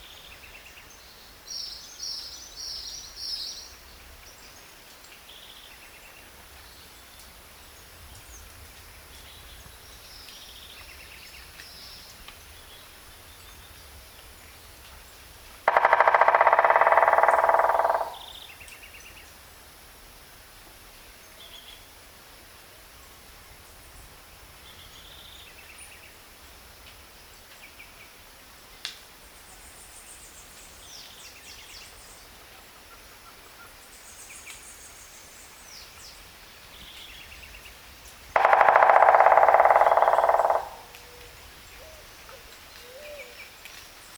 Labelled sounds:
Lineated Woodpecker (Dryocopus lineatus)
- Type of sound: drumming